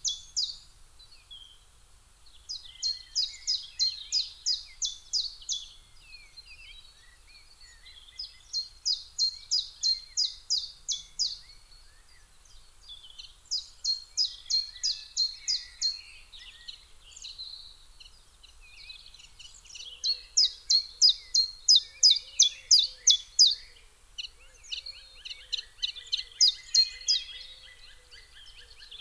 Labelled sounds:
Common Chiffchaff (Phylloscopus collybita)
- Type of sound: song